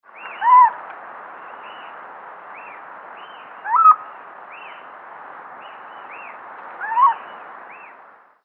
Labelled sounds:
Chucao Tapaculo (Scelorchilus rubecula)
- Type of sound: song
- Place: PN Lago Puelo, Chubut, Argentina